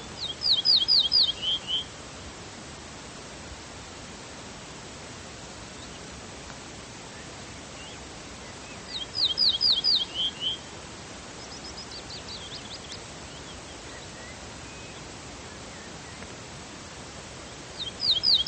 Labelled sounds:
Ortolan Bunting (Emberiza hortulana)
- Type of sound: song